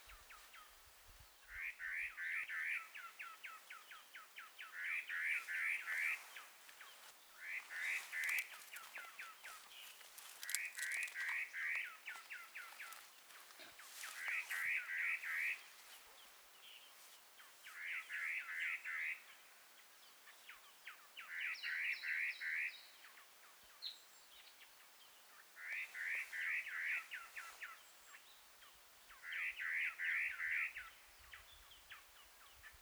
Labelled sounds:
Spot-breasted Parrotbill (Paradoxornis guttaticollis)
- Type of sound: song
- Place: Bai Se Shi, Guang Xi Zhuang Zu Zi Zhi Qu, China
- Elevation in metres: 850
- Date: 2023-01-08 10:10